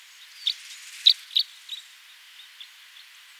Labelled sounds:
Red Crossbill (Loxia curvirostra)
- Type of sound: call
- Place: Baikal Ringing Station, Tankhoy, Irkutsk, Russian Federation
- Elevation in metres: 440
- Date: 2018-05-17 06:20